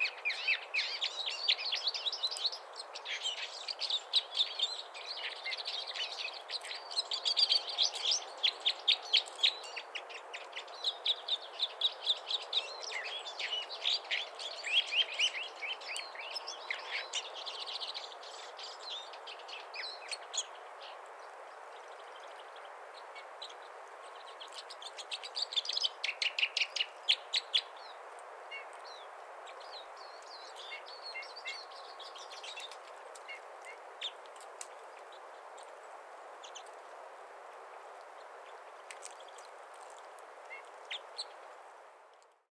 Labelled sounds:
Two-barred Crossbill (Loxia leucoptera)
- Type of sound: song